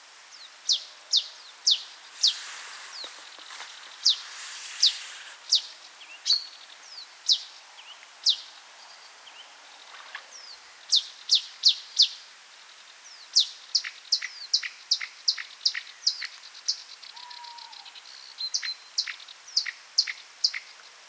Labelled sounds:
Marsh Warbler (Acrocephalus palustris)
- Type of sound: song